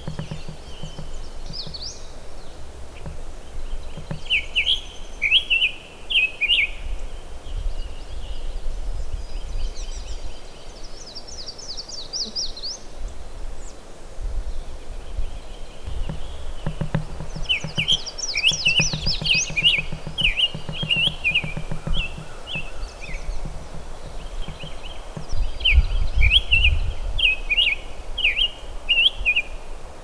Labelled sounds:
Summer Tanager (Piranga rubra)
- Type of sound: song